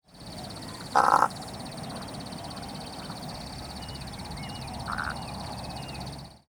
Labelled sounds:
Pied Heron (Egretta picata)
- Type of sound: call
- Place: Karumba, Carpentaria Shire, Queensland, Australia
- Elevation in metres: 0
- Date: 2022-02-03 07:00